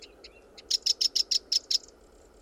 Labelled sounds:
Sardinian Warbler (Curruca melanocephala)
- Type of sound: call
- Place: Hyères, Var, Provence-Alpes-Côte d'Azur, France
- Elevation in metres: 0
- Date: 2017-11-07 08:00